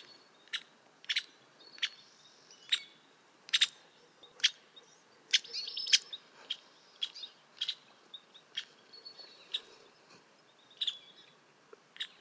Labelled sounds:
Nuttall's Woodpecker (Dryobates nuttallii)
- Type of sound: call